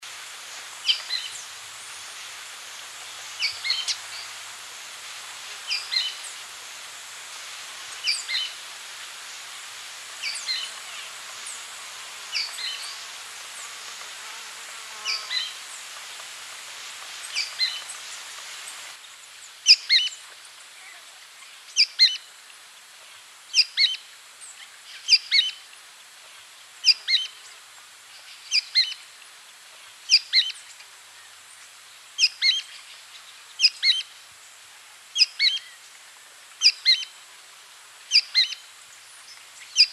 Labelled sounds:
Sooty-fronted Spinetail (Synallaxis frontalis)
- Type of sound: song
- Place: CEPLAC Una, Una, Bahia, Brazil
- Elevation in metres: 80
- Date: 2008-06-19 10:15